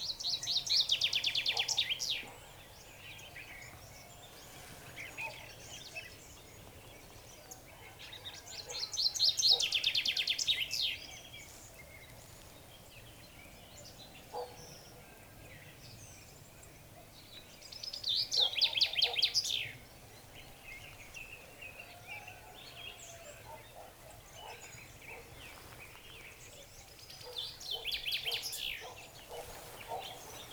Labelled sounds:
Common Chaffinch (Fringilla coelebs)
- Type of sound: song